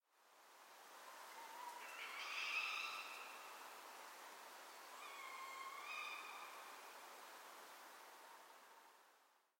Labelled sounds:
Tawny Owl (Strix aluco)
- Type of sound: alarm call
- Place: Greifswald, Mecklenburg-Vorpommern, Germany
- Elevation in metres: 20
- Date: 2020-12-26 19:26